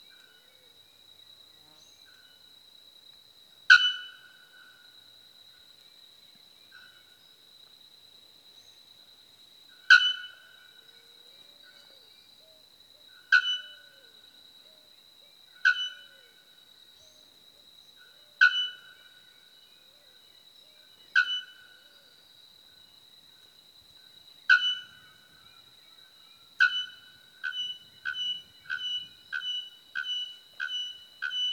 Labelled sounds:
Bare-throated Bellbird (Procnias nudicollis)
- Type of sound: song